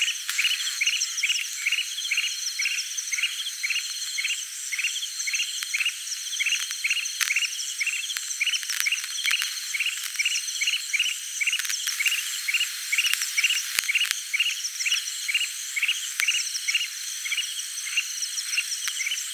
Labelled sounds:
Eurasian Stone-curlew (Burhinus oedicnemus)